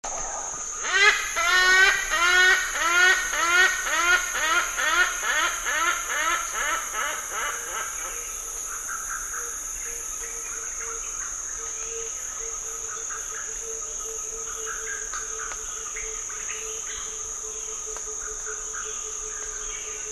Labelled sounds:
Black-and-white-casqued Hornbill (Bycanistes subcylindricus)
- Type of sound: call
- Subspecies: subquadratus
- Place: Mabira Forest, Uganda
- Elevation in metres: 1285
- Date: 2015-09-05 07:50